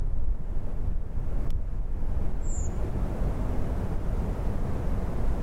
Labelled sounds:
Redwing (Turdus iliacus)
- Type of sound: nocturnal flight call
- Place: Fléron, Liège, Wallonie, Belgium
- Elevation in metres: 200
- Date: 2022-02-22 02:41